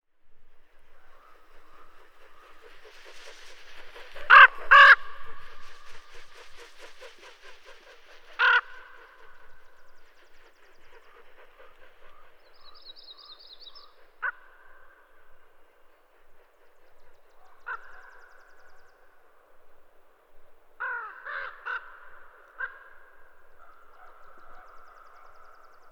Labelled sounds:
Northern Raven (Corvus corax)
- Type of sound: call
- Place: Canyon, Kananaskis Lakes, Alberta, Canada
- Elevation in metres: 1680
- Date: 2008-06-15 07:31